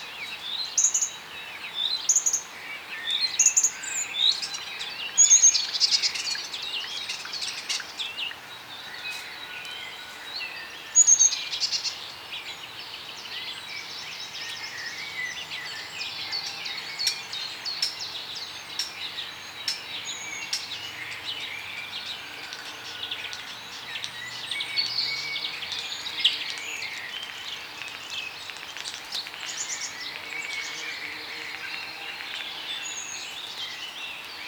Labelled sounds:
Common Starling (Sturnus vulgaris)